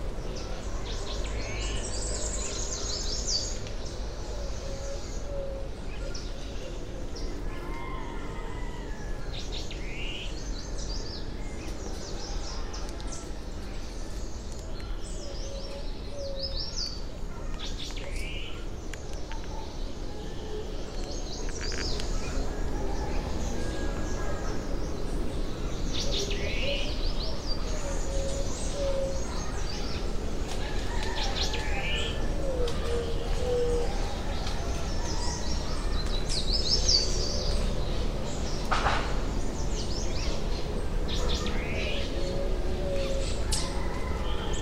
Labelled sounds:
San Andres Vireo (Vireo caribaeus)
- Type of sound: song